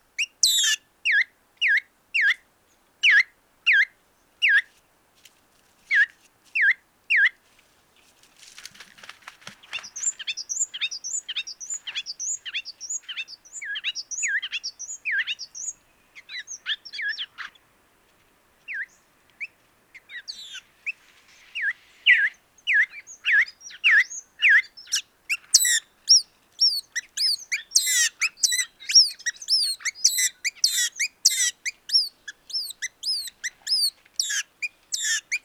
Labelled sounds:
Black-chested Mountain Tanager (Cnemathraupis eximia)
- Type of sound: song